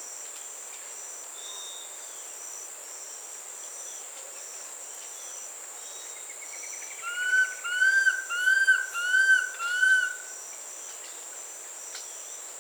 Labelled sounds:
Fasciated Antshrike (Cymbilaimus lineatus)
- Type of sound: song